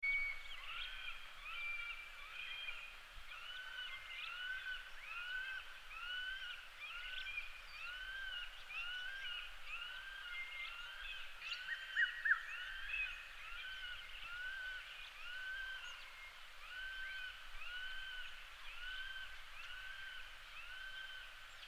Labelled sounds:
Black Sparrowhawk (Accipiter melanoleucus)
- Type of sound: call
- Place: Eweni, Champagne Castle, Drakensberg, KwaZulu-Natal, South Africa
- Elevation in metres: 1500
- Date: 2015-11-21 08:30
- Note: Presumed to be same bird as in XC292884 (called from same area, about 10 minutes later). Identification not 100% sure, as bird not seen in distant copse of tall eucalypts